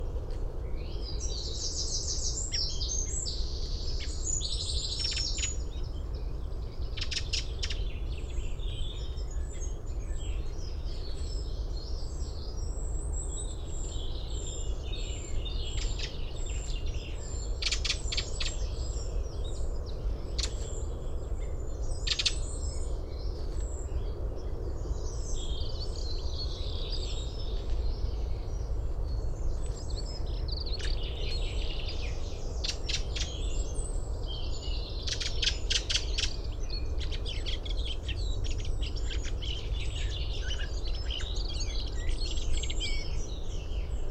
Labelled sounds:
Redwing (Turdus iliacus)
- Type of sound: alarm call
- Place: Ireland, Cork, County Cork
- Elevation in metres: 70
- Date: 2021-03-08 9:00